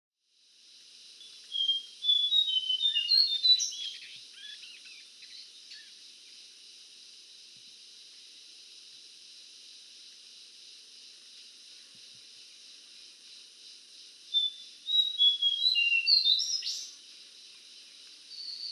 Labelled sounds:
Lesser Shortwing (Brachypteryx leucophris)
- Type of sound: song
- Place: Telecom loop. Fraser's Hill (Bukit Fraser), Pahang, Malaysia
- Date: 2014-05-25 07:45